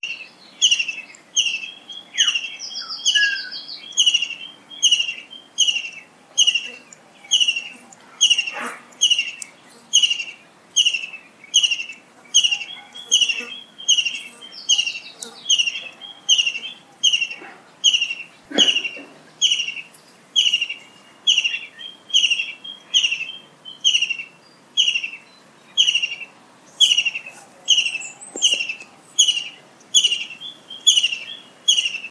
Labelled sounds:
White-throated Kingfisher (Halcyon smyrnensis)
- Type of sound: call
- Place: Dankuni, Hooghly, West Bengal, India
- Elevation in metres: 10
- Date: 2020-03-14 09:30